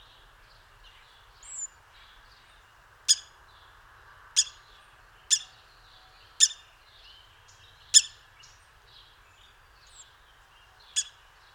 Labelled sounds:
Canyon Towhee (Melozone fusca)
- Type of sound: call